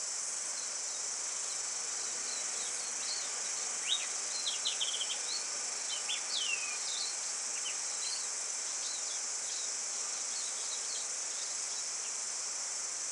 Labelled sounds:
Silvereye (Zosterops lateralis)